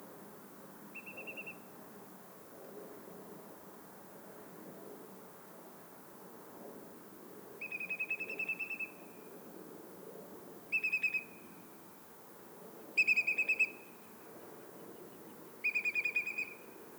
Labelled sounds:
Eurasian Whimbrel (Numenius phaeopus)
- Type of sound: nocturnal flight call
- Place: Arrondissement Brugge (near Brugge), West-Vlaanderen, Vlaams Gewest, Belgium
- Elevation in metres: 10
- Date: 2024-04-28 22:30